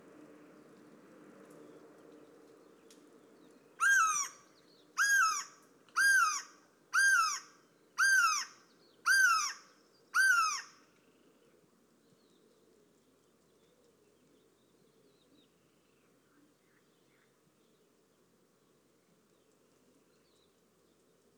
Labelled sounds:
Great Spotted Cuckoo (Clamator glandarius)
- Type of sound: song
- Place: Pisa, Provincia di Pisa, Toscana, Italy
- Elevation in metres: 0
- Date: 2014-04-09 17:30